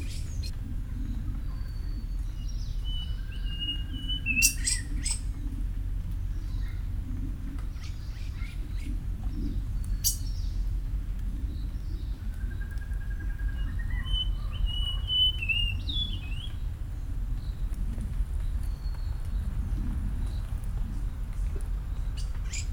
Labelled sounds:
Blue-black Grosbeak (Cyanoloxia cyanoides)